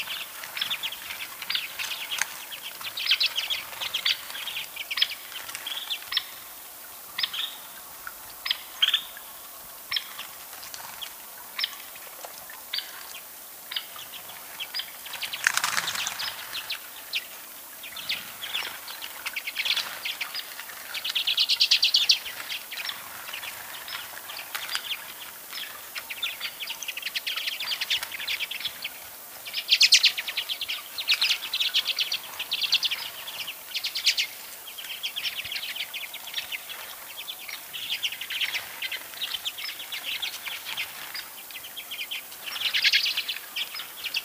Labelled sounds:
Common Redpoll (Acanthis flammea)